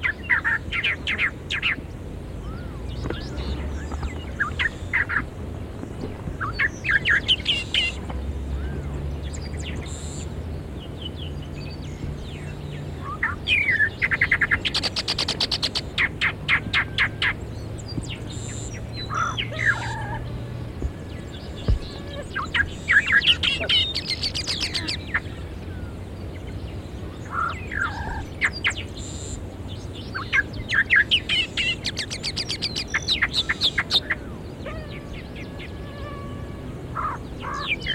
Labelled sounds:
Long-tailed Mockingbird (Mimus longicaudatus)
- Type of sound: song